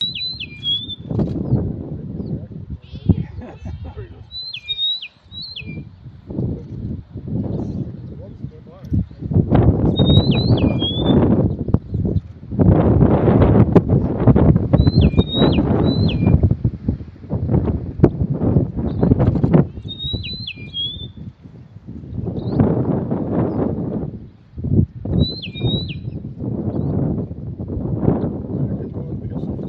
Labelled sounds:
Rosy-patched Bushshrike (Telophorus cruentus)
- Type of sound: duet, song
- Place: Engikaret Lark plains, Arusha, Tanzania
- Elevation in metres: 1400
- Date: 2022-11-06 11:11